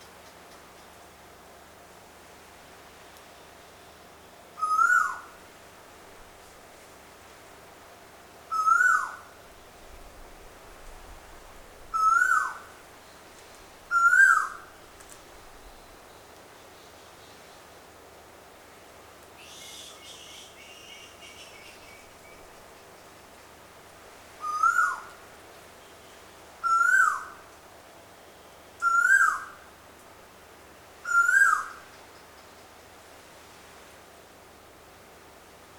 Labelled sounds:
Asian Koel (Eudynamys scolopaceus)
- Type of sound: call